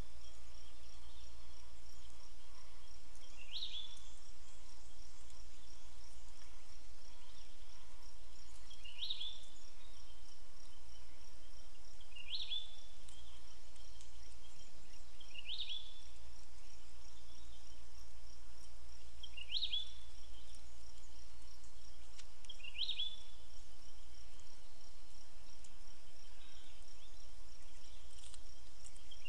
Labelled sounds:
Weebill (Smicrornis brevirostris)
- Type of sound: song